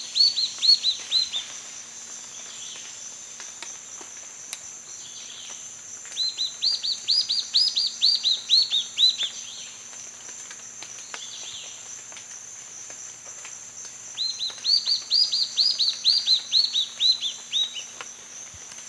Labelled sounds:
Spot-backed Antbird (Hylophylax naevius)
- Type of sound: song